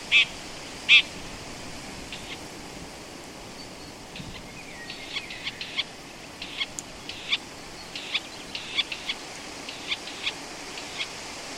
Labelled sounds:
Red-backed Shrike (Lanius collurio)